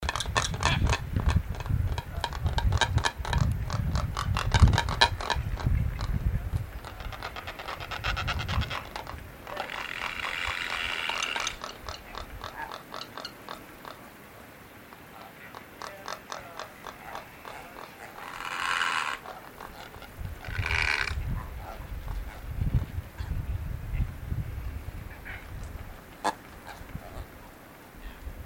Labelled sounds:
Red-footed Booby (Sula sula)
- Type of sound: call
- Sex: female, male
- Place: Kailua, Honolulu County, Hawaii, United States
- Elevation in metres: 50
- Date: 2014-12-20 17:00
- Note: Calls between pair sitting in nest with each other